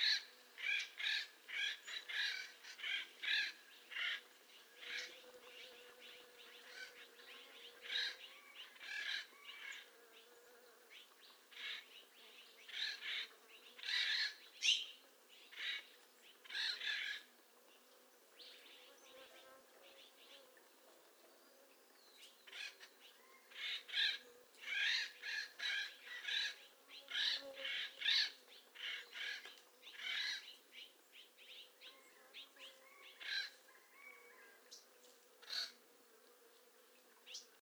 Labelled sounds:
Acorn Woodpecker (Melanerpes formicivorus)
- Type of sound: call